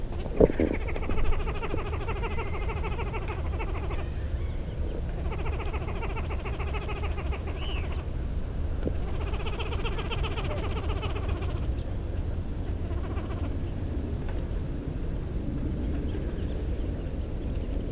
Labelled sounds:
Pied-billed Grebe (Podilymbus podiceps)
- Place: Mx, Distrito Federal, Xochimilco, Mexico
- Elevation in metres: 2200
- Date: 2020-12-13 07:00